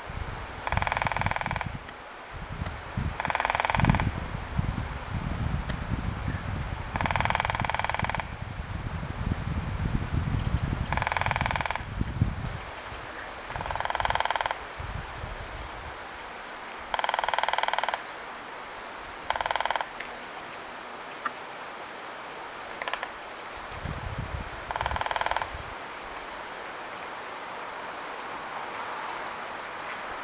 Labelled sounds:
Lesser Spotted Woodpecker (Dryobates minor)
- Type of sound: drumming